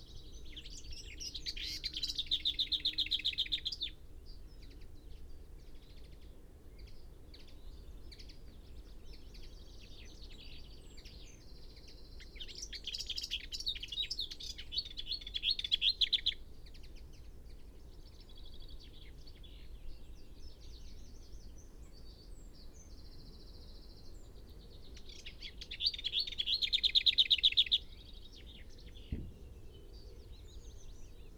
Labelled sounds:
Lesser Whitethroat (Curruca curruca)
- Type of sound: song